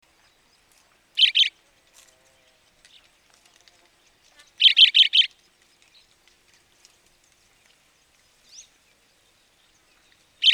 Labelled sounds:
Sahel Bush Sparrow (Gymnoris dentata)
- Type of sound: song
- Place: Gambela, Dembidolo Road, Ethiopia
- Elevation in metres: 550
- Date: 2014-12-15 10:00
- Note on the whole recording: song from a male bird perched near the top of a small tree in brushy dry forest